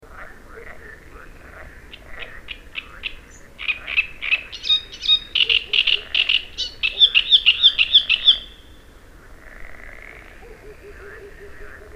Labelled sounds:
Great Reed Warbler (Acrocephalus arundinaceus)
- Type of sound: song
- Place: Sumin Lake (Catfish Lake), Poland
- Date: 2012-04-30 23:30